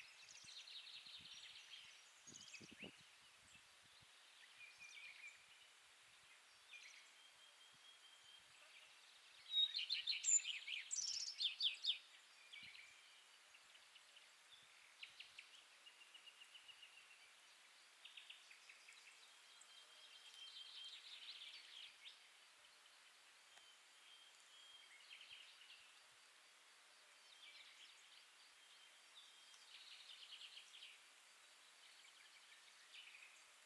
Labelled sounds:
Common Redstart (Phoenicurus phoenicurus)